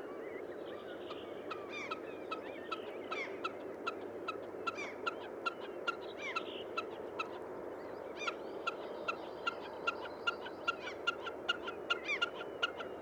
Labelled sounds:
Common Snipe (Gallinago gallinago)